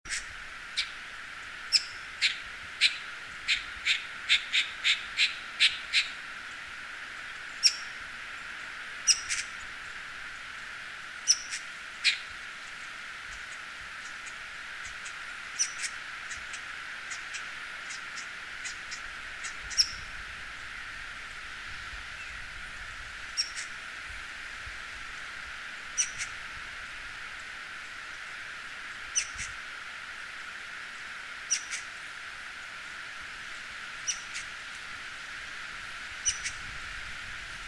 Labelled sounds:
Band-backed Wren (Campylorhynchus zonatus)
- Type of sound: call
- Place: Parque Nacional Montecristo, El Salvador
- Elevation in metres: 1900
- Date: 2014-11-03 17:00